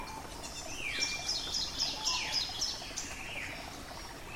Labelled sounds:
Large-billed Scrubwren (Sericornis magnirostra)
- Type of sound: song
- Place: Lake Eacham, Tablelands Regional, Queensland, Australia
- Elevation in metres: 750
- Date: 2020-02-29 07:30
- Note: No modification. Song from the forest canopy, where a small flock of Large-billed Scrubwrens were moving